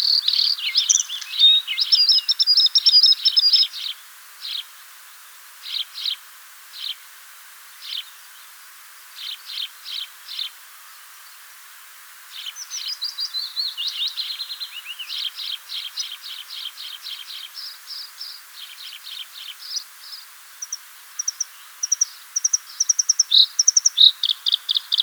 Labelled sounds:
Bluethroat (Luscinia svecica)